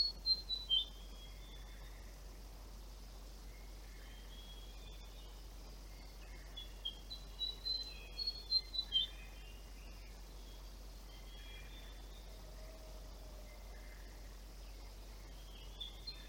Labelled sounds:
White-throated Fantail (Rhipidura albicollis)